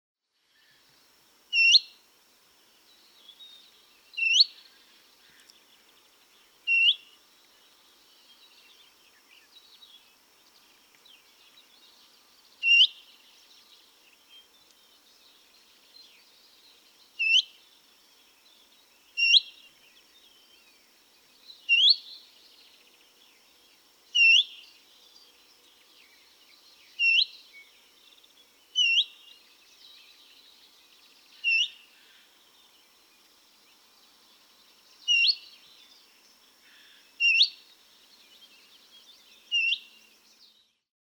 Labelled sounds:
Willow Warbler (Phylloscopus trochilus)
- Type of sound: call
- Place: Fagne de Malchamps, Liège, Wallonie, Belgium
- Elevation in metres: 550
- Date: 2021-05-12 07:30